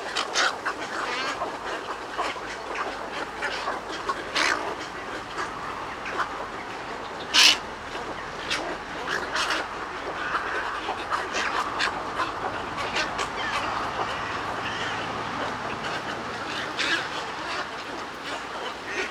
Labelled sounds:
Western Cattle Egret (Bubulcus ibis)